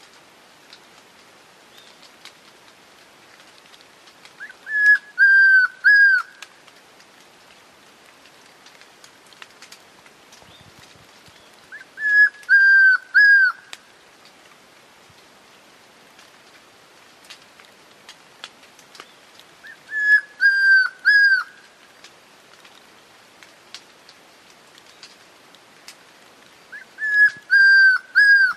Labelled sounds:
Chestnut-crowned Antpitta (Grallaria ruficapilla)
- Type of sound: song